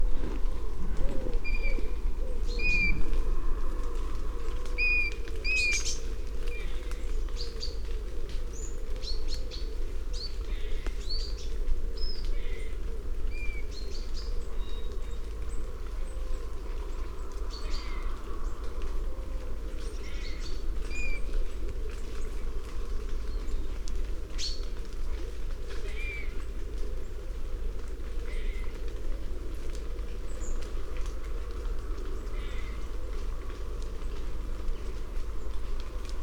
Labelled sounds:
European Golden Plover (Pluvialis apricaria)
- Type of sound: flight call
- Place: Ryedale District (near West Lutton), North Yorkshire, England, United Kingdom
- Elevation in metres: 100
- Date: 2010-08-10 06:18
- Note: Golden plover flight call ... not filtered ... parabolic